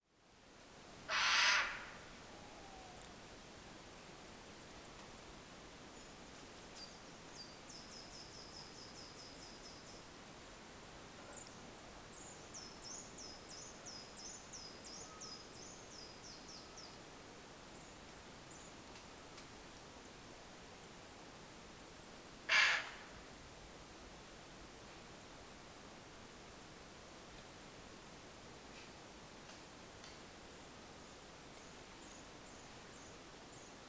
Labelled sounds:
Eurasian Jay (Garrulus glandarius)
- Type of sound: call
- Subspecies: cervicalis
- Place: Djebel Statir, Ghardimaou, Jendouba, Tunisia
- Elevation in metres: 1000
- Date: 2015-11-13 13:20